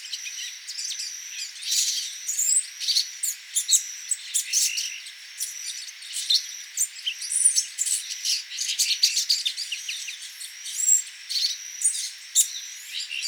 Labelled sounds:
Violaceous Euphonia (Euphonia violacea)
- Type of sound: song